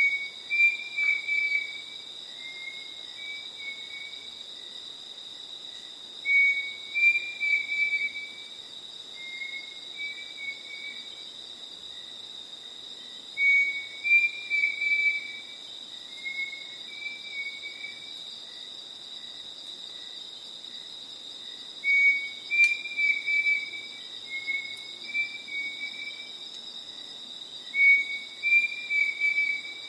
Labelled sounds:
Pavonine Cuckoo (Dromococcyx pavoninus)
- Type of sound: song